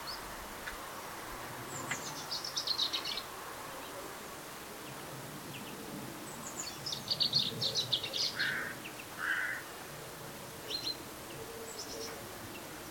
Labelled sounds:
Common Chaffinch (Fringilla coelebs)
- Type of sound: subsong
- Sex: male
- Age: adult
- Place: Gmina Leszno (near Grądy), Powiat warszawski zachodni, Mazowieckie, Poland
- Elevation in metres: 90
- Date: 2023-08-28 10:00
- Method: in the hand